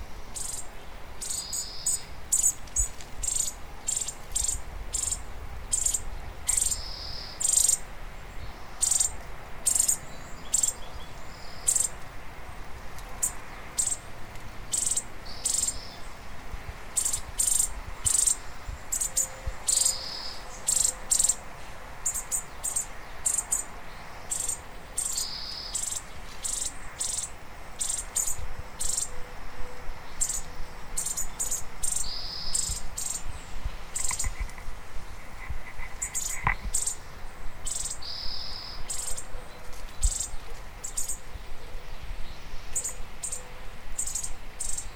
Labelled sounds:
Chipping Sparrow (Spizella passerina)
- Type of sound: call